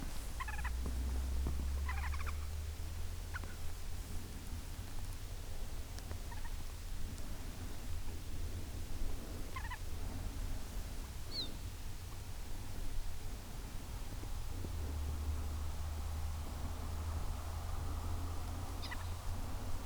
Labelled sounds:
White-tailed Ptarmigan (Lagopus leucura)
- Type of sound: call
- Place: Mushroom Rock, Rocky Mountains NP, Larimer County, Colorado, United States
- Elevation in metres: 3700
- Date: 2018-08-09 06:00